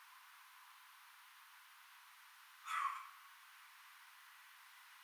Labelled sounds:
Eurasian Bittern (Botaurus stellaris)
- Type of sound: flight call
- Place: Bodegraven, Bodegraven-Reeuwijk, Zuid-Holland, Netherlands
- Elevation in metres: 0
- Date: 2018-10-18 02:23
- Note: Flight call during NFC session from backyard of my house